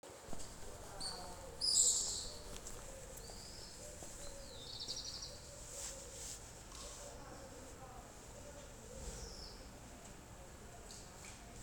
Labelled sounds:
Common Swift (Apus apus)
- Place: Pordenone, Provincia di Pordenone, Friuli-Venezia Giulia, Italy
- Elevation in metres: 20
- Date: 2023-06-01 10:30
- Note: Calls recorded in Pordenone (NE Italy). Common swifts breed regularly in the city, while pallid swifts haven't ever been recorded in the province (there are a few pairs in the eastern part of the region). The calls have been determined as Apus apus, altough they are similar to Apus pallidus ones